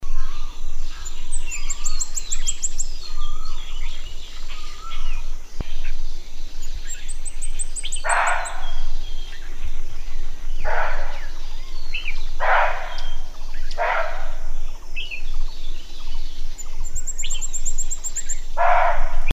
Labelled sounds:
Plain Flowerpecker (Dicaeum minullum)
- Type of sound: song
- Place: Nameri National Park, Assam, India
- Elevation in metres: 100
- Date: 2011-04-24 07:30
- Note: This taxon now sometimes treated as D. minullum, with concolor being split off as Nilgiri Flowerpecker